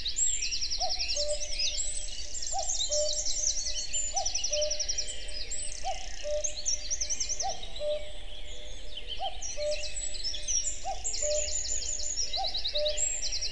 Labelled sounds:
Common Cuckoo (Cuculus canorus)